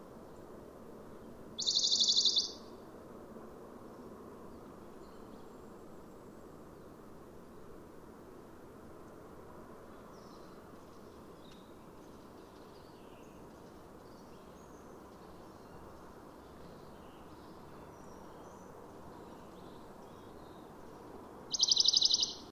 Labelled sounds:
Western Bonelli's Warbler (Phylloscopus bonelli)
- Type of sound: song